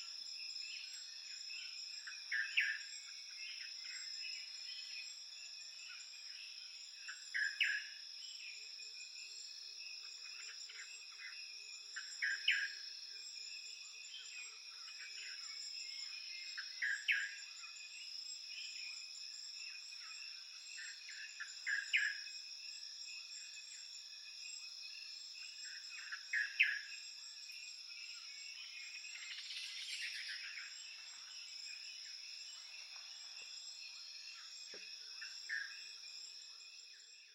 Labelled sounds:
White-bearded Greenbul (Criniger ndussumensis)
- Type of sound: song